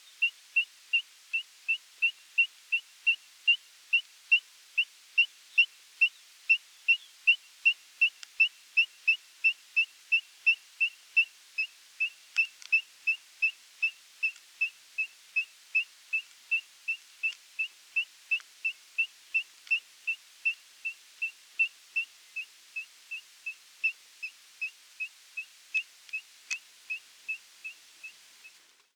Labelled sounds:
Eurasian Dotterel (Charadrius morinellus)
- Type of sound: song